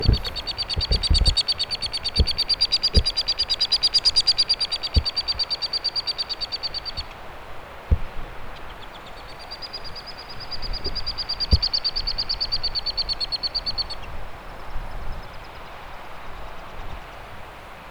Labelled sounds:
White-chinned Petrel (Procellaria aequinoctialis)
- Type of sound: call, nocturnal flight call, song
- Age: adult
- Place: Sourcil Noir, France
- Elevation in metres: 60
- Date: 2022-12-12 10:00